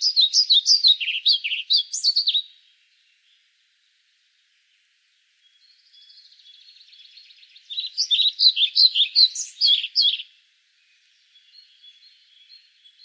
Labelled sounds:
European Pied Flycatcher (Ficedula hypoleuca)
- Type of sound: song